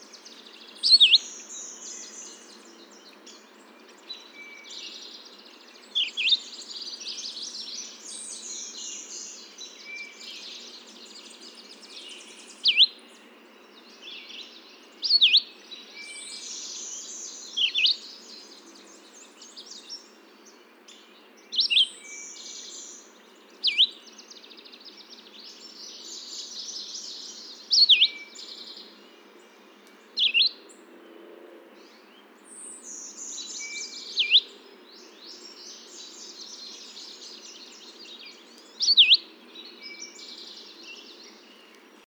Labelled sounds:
Philadelphia Vireo (Vireo philadelphicus)